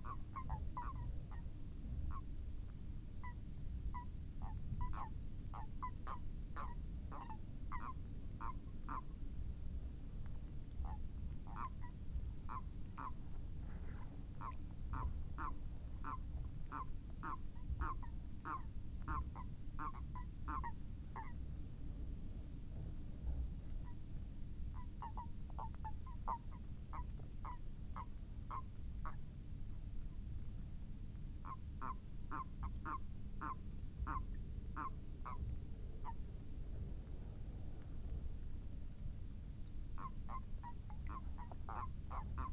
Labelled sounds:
Common Toad (Bufo bufo)
- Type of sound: advertisement call